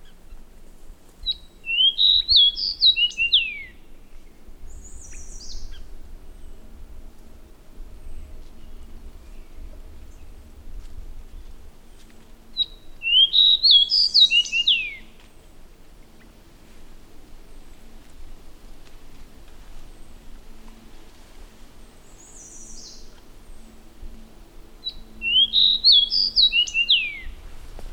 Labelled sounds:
Red Fox Sparrow (Passerella iliaca)
- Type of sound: song